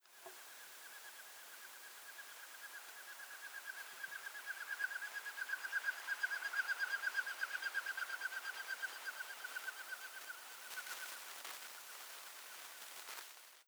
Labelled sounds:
Common Goldeneye (Bucephala clangula)
- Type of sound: nocturnal flight call
- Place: Koitjärve, Kuusalu Parish, Harju maakond, Estonia
- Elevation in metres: 80
- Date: 2021-03-26 20:30
- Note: NR HPF